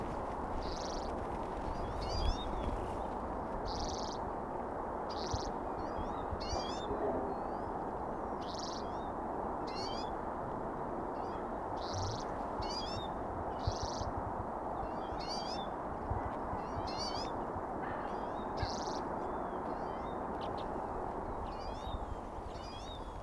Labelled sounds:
Common Redpoll (Acanthis flammea)
- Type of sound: call
- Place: Reykjavík, Capital Region, Iceland
- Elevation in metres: 10
- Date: 2020-01-28 17:00
- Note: Big cemetery close to Atlantic cost